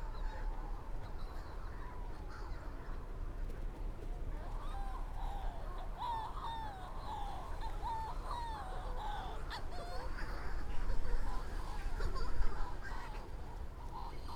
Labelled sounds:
Manx Shearwater (Puffinus puffinus)
- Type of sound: call